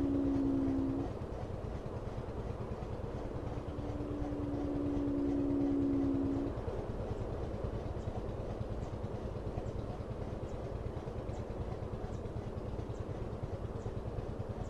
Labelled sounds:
Common Buttonquail (Turnix sylvaticus)
- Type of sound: song